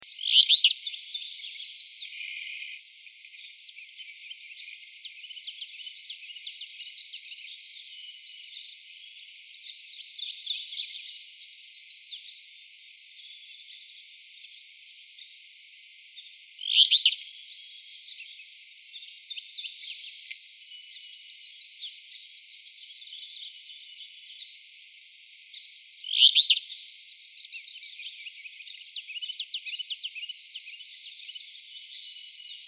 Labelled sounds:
Alder Flycatcher (Empidonax alnorum)
- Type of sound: song
- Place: Stony River Road, Lake Co., Minnesota, United States
- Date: 2007-06-11 11:10